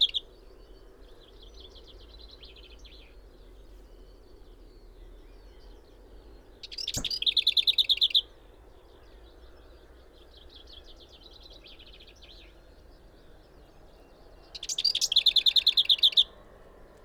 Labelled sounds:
Lesser Whitethroat (Curruca curruca)
- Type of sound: song